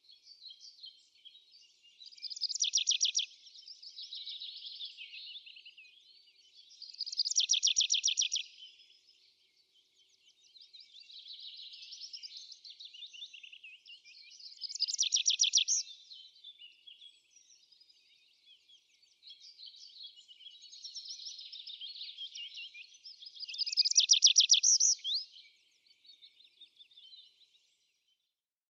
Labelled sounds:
Tree Pipit (Anthus trivialis)
- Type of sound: song